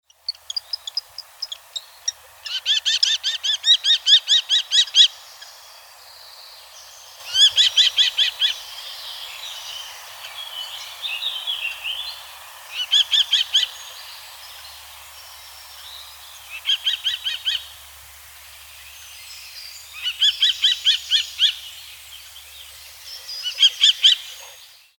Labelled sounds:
Common Kestrel (Falco tinnunculus)
- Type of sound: call
- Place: Marcilly-sur-Tille, Côte-d'Or, Bourgogne, France
- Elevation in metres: 280
- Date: 1999-05-25 09:30